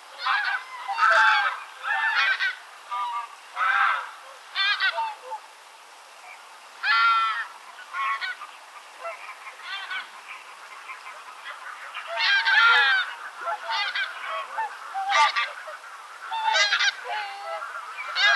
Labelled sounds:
Whooper Swan (Cygnus cygnus)